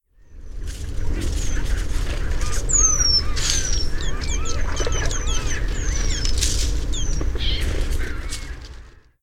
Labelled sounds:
Eurasian Penduline Tit (Remiz pendulinus)
- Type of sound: call
- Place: Estany d'Ivars-Vilasana, El Pla d'Urgell, Catalunya, Spain
- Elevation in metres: 240
- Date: 2020-01-04 10:30